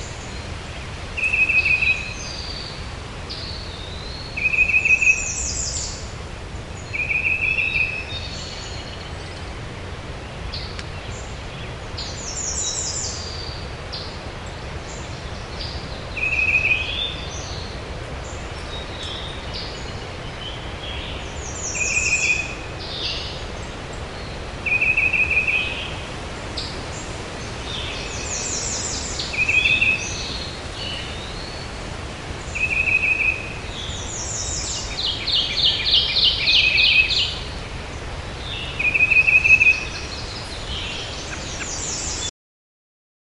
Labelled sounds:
Kentucky Warbler (Geothlypis formosa)
- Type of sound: song